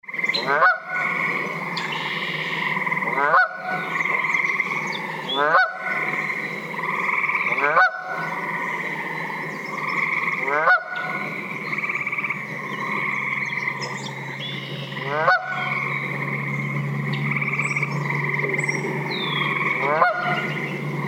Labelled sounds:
Canada Goose (Branta canadensis)
- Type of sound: alarm call
- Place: Centre d'interprétation du Ruisseau McFee, Venise-en-Québec, Le Haut-Richelieu, Québec, Canada
- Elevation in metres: 40
- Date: 2017-05-27 20:35
- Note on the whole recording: Alarmed individual swimming around. Habitat: swamp, shrubland, young deciduous forest